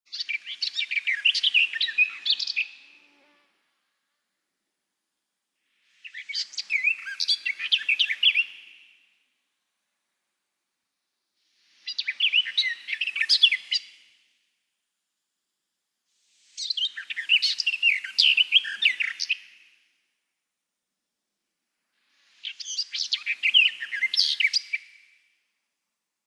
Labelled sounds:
Garden Warbler (Sylvia borin)
- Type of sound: song
- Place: Sonkari, Vesanto, Northern Savonia, Finland
- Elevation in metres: 100
- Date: 2007-07-10